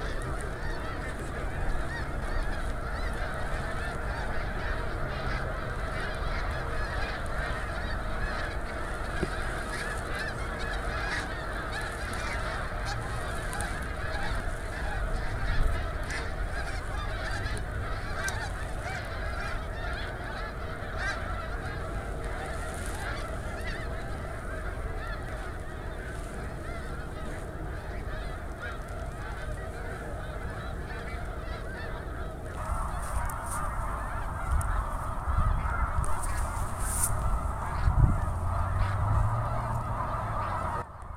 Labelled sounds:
Snow Goose (Anser caerulescens)